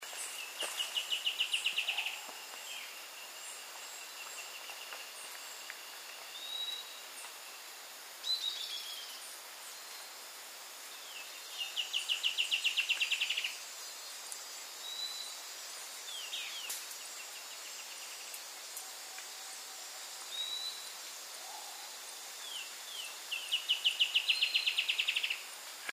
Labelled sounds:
Dusky Antbird (Cercomacroides tyrannina)
- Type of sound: song
- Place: Brownsweg, Brokopondo, Suriname
- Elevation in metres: 500
- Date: 2017-11-12 14:23